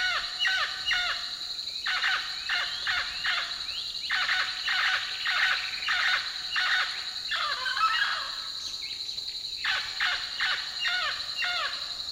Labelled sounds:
Southern Mealy Amazon (Amazona farinosa)